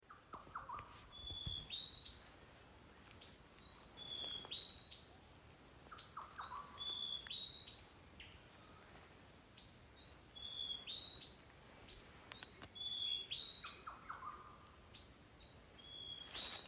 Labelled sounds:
Yellow-breasted Boatbill (Machaerirhynchus flaviventer)
- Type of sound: song
- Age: adult
- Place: Kutini-Payamu (Iron Range) National Park (CYPAL) (near Lockhart), Cook Shire, Queensland, Australia
- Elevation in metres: 50
- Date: 2022-09-22 07:00
- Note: A bird calling from rainforest near the road